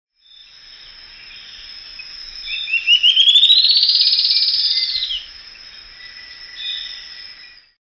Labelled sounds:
Olivaceous Woodcreeper (Sittasomus griseicapillus)
- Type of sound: song
- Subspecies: griseus
- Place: Rancho Grande area, Aragua 1200 -, Venezuela
- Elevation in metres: 1400
- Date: 1995-03-25 17:00